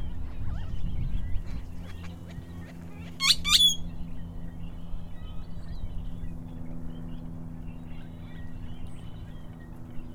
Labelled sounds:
Great-tailed Grackle (Quiscalus mexicanus)
- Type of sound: song